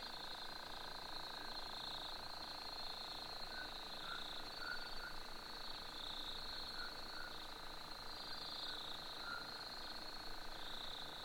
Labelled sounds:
Rufous-cheeked Nightjar (Caprimulgus rufigena)
- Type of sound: call